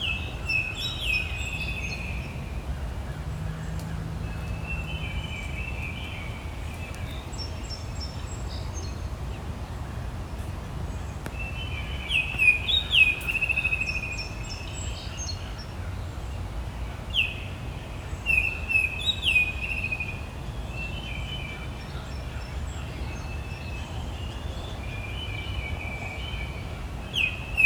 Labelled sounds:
Baltimore Oriole (Icterus galbula)
- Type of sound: song